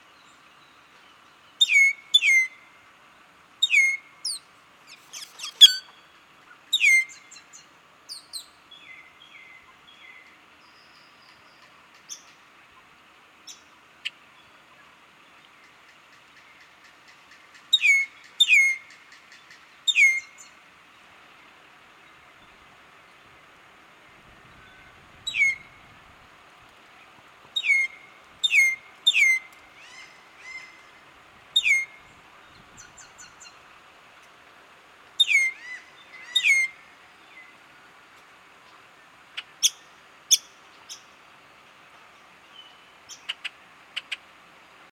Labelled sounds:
Greater Antillean Grackle (Quiscalus niger)
- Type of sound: song
- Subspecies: gundlachii
- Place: Playa Larga, Cienaga de Zapata, Matanzas, Cuba
- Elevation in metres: 10
- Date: 2015-04-11